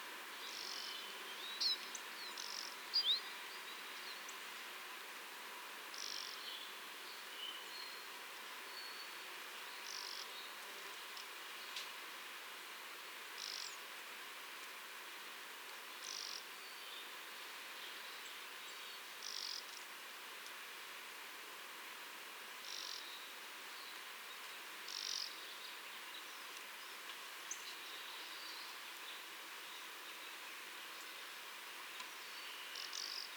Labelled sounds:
Taiga Flycatcher (Ficedula albicilla)
- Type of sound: call
- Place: Baikal Ringing Station, Tankhoy, Irkutsk, Russian Federation
- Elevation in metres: 440
- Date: 2018-05-17 10:11